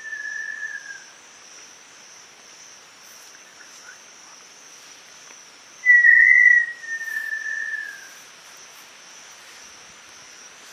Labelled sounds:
Little Tinamou (Crypturellus soui)
- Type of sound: song